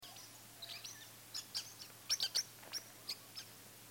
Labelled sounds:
Hooded Parrot (Psephotellus dissimilis)
- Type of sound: flight call
- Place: Pine Creek, Victoria Daly Region, Northern Territory, Australia
- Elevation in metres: 200
- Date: 2023-06-29 18:30
- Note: Several birds calling in flight at the water park